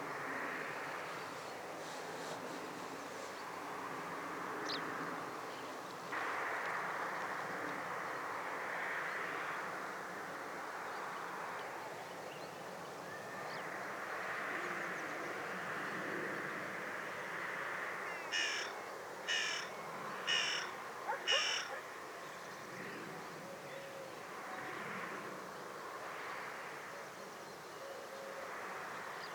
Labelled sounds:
Tawny Pipit (Anthus campestris)
- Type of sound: flight call